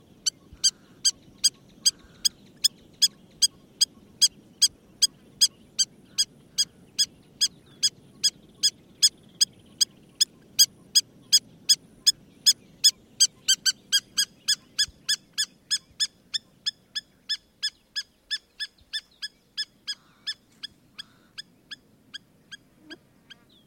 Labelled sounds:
Spur-winged Lapwing (Vanellus spinosus)
- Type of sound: alarm call, flight call
- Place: Assouindé, Sud-Comoé, Ivory Coast
- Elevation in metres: 10
- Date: 2016-02-14 08:30
- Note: Calls from a bird on the ground and then flying off, as i walked near by